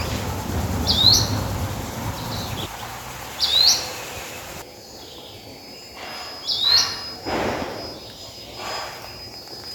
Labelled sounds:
Forest Elaenia (Myiopagis gaimardii)
- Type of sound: song
- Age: adult
- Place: Goiânia, Goiânia, Goiás, Brazil
- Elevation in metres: 750
- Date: 2022-04-18 09:00